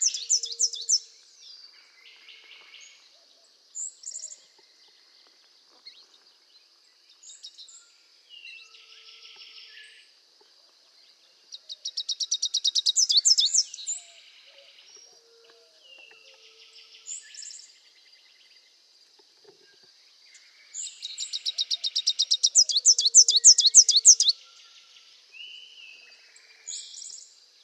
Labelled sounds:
Rufous-capped Warbler (Basileuterus rufifrons)
- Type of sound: song